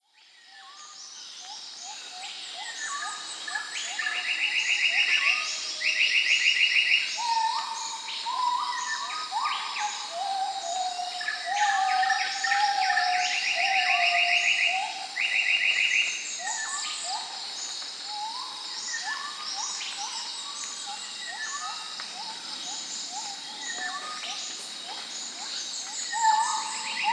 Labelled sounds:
Blyth's Paradise Flycatcher (Terpsiphone affinis)
- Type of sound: song
- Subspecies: affinis
- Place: Panti Bird Sanctuary, Johor, Malaysia
- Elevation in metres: 30
- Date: 2019-04-21 07:00